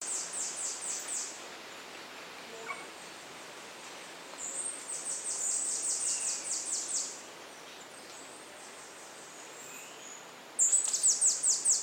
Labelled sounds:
Blue-throated Sapphire (Chlorestes eliciae)
- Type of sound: call
- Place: Tárcoles (near Tarcoles), Garabito, Puntarenas Province, Costa Rica
- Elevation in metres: 30
- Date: 2024-01-07 07:00